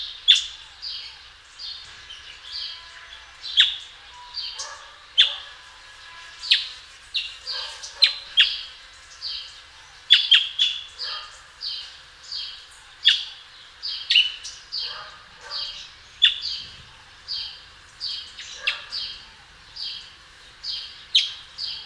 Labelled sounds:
Grey Silky-flycatcher (Ptiliogonys cinereus)
- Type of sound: song
- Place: Mx, Distrito Federal, Lomas de Bezares, Calle Colina, Mexico
- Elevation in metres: 2400
- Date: 2019-03-18 10:00